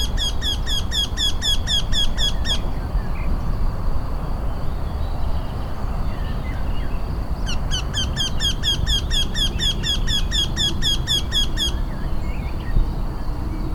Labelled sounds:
Eurasian Wryneck (Jynx torquilla)
- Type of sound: song